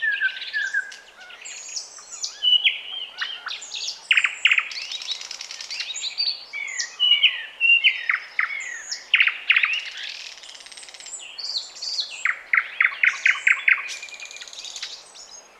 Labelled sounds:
Thrush Nightingale (Luscinia luscinia)
- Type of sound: song